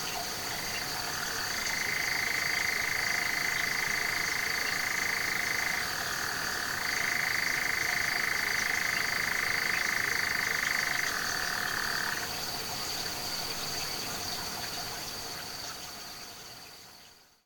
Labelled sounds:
European Nightjar (Caprimulgus europaeus)
- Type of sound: song